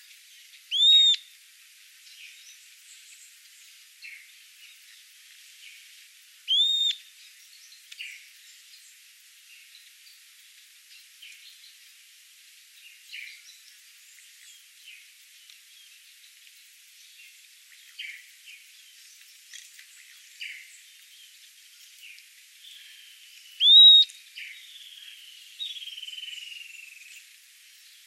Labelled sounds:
Rufous Flycatcher (Myiarchus semirufus)
- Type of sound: call
- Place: Bosques del Pómac, Ferreñafe, Lambayeque, Peru
- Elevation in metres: 70
- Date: 2015-07-06 14:00